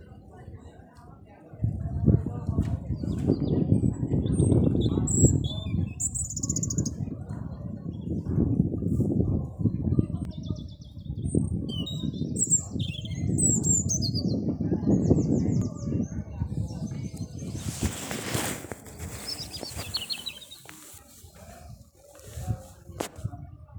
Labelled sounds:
European Robin (Erithacus rubecula)
- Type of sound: song